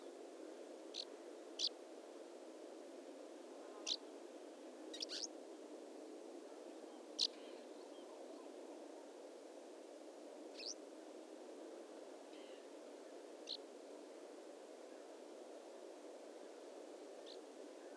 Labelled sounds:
Eurasian Crag Martin (Ptyonoprogne rupestris)
- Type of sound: flight call
- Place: Le Rove, Bouches-du-Rhône, Provence-Alpes-Côte d'Azur, France
- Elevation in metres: 60
- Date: 2020-05-04 08:00